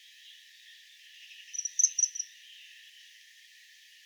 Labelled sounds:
Common Kingfisher (Alcedo atthis)
- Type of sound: alarm call
- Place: Utrecht, Utrecht, Utrecht, Netherlands
- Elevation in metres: 0
- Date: 2017-03-06 11:21